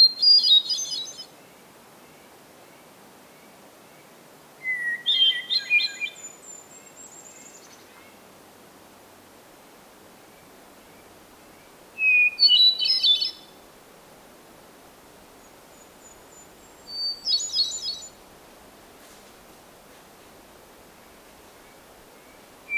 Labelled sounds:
Hermit Thrush (Catharus guttatus)
- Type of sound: song